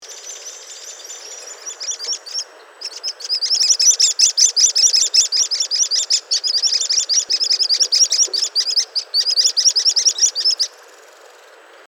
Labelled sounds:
Swallow-winged Puffbird (Chelidoptera tenebrosa)
- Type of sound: call
- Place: Cristalino Jungle Lodge, MT, Brazil
- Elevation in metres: 250
- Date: 2009-08-30 11:00